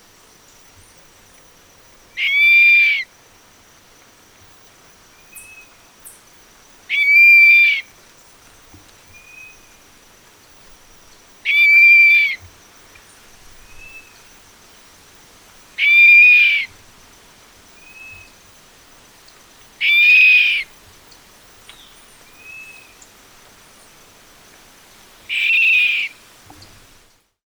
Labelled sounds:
Dusky-capped Flycatcher (Myiarchus tuberculifer)
- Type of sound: call